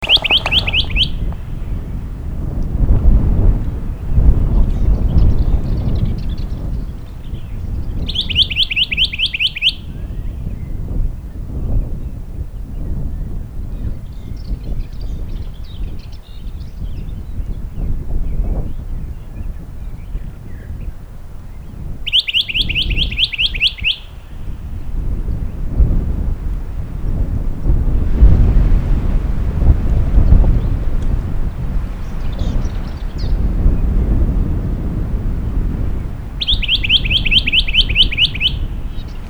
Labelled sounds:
Western Rock Nuthatch (Sitta neumayer)
- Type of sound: Song
- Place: Paklenica, Croatia
- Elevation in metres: 700
- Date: 2011-04-14